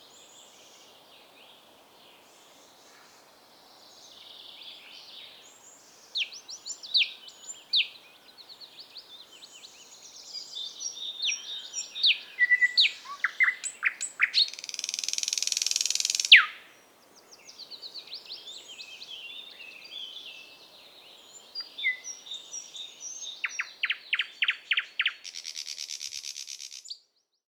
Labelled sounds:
Thrush Nightingale (Luscinia luscinia)
- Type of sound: song